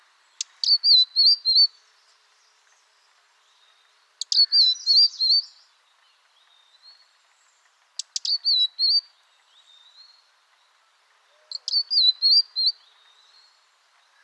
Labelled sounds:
Verditer Flycatcher (Eumyias thalassinus)
- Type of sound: song, short form song
- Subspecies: thalassinus
- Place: Hongbaoxiang, near Panzhihua, Sichuan, China
- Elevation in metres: 2350
- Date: 2001-05-29 11:00